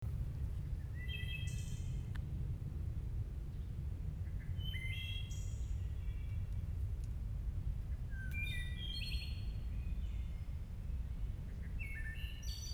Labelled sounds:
Wood Thrush (Hylocichla mustelina)
- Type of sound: song
- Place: Oyster Bay, Nassau, New York, United States
- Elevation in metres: 10
- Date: 2013-06-30 18:30